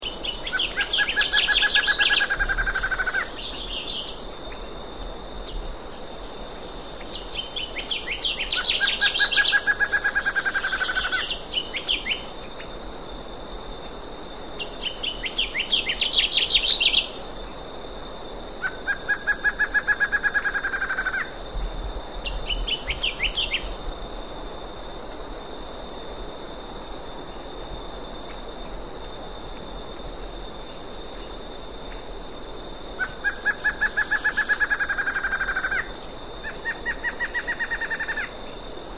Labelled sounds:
Chestnut-backed Antshrike (Thamnophilus palliatus)
- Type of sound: song
- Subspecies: puncticeps
- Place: La Yunga; on road Vallegrande - Masicurí, Santa Cruz, Bolivia
- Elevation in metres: 1450
- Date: 1993-02-07 9:00